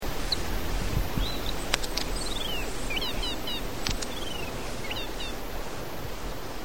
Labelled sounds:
Violet-throated Starfrontlet (Coeligena violifer)
- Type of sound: song
- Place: Chojña Khota, second lower camp; near Inquisivi, La Paz, Bolivia
- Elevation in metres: 2850
- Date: 1993-12-10 7:00